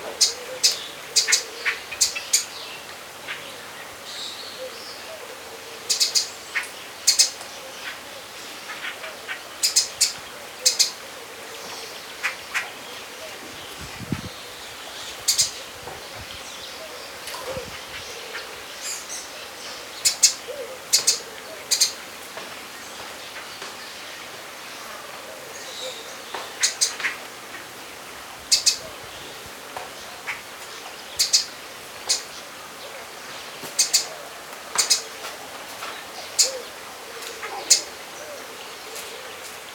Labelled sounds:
Black-bellied Sunbird (Cinnyris nectarinioides)
- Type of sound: call